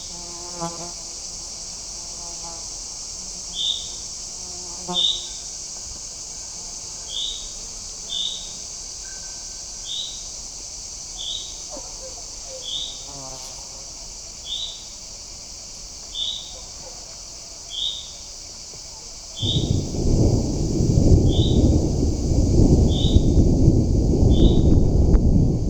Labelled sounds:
Common Chaffinch (Fringilla coelebs)
- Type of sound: call